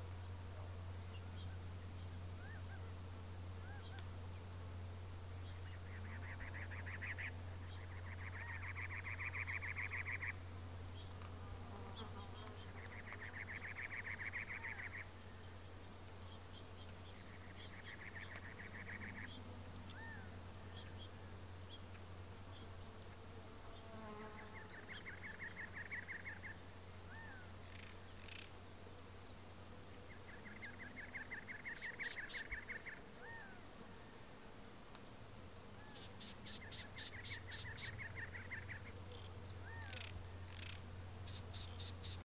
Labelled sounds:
Cactus Wren (Campylorhynchus brunneicapillus)